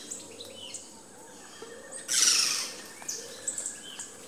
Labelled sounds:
Boat-billed Flycatcher (Megarynchus pitangua)
- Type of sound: flight call
- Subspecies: mexicanus
- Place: La Selva Biological Station, Costa Rica
- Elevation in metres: 60
- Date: 2019-07-19 15:00